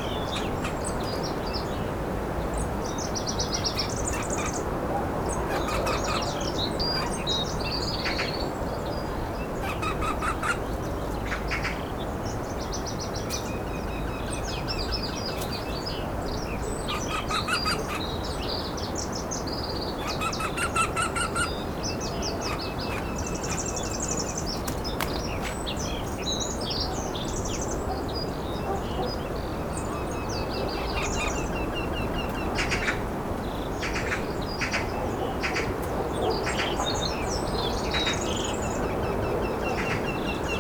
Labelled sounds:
Eurasian Wryneck (Jynx torquilla)
- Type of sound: song